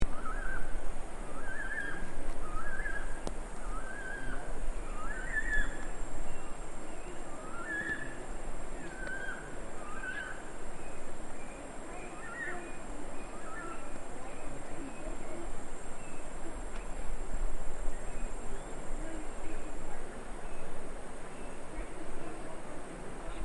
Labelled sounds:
Red-throated Piping Guan (Pipile cujubi)
- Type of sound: call
- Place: Cristalino Jungle Lodge, MT, Brazil
- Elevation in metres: 260
- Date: 2011-09-24 17:07
- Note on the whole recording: Extended cut of cries and whines from a somewhat distant bird, atop a distant snag near the junction of the Rio Cristalino and the Teles Pires